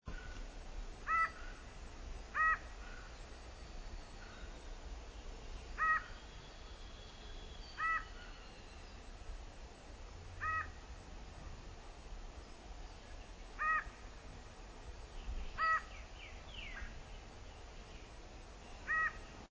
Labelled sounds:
Variable Antshrike (Thamnophilus caerulescens)
- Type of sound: call
- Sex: female, male
- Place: Parque Nacional El Palmar, Colón, Entre Ríos, Argentina
- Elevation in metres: 30
- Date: 1984-08-19 10:30
- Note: Calls of one antshrike of unknown sex. It was following a mixed flock